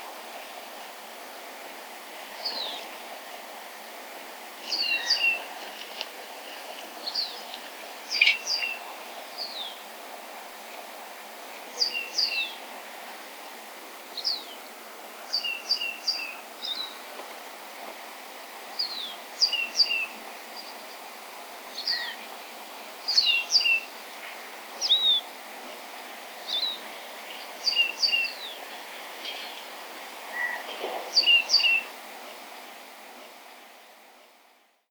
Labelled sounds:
Oak Titmouse (Baeolophus inornatus)
- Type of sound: song